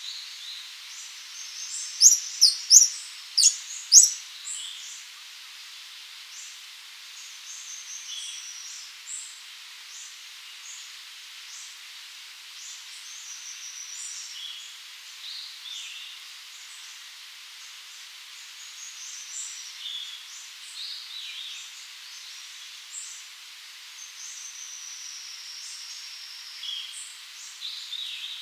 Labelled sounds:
Scale-throated Hermit (Phaethornis eurynome)
- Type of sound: song